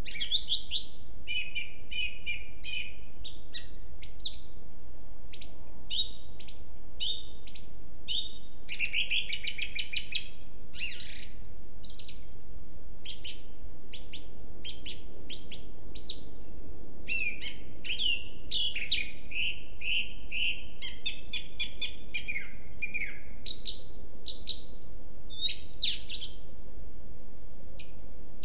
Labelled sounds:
Song Thrush (Turdus philomelos)
- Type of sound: song